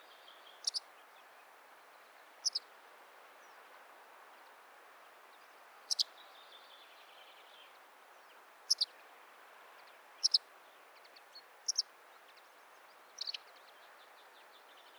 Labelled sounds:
White Wagtail (Motacilla alba)